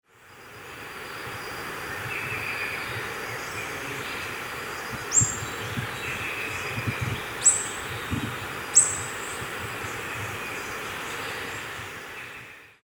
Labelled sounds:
Yellow-olive Flatbill (Tolmomyias sulphurescens)
- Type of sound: call
- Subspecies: confusus
- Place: Napo: 3 km NW Guagua Sumaco, Ecuador
- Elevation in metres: 1260
- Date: 1997-03-01 09:10